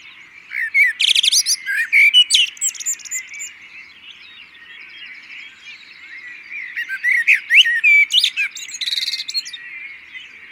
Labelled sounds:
Common Blackbird (Turdus merula)
- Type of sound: song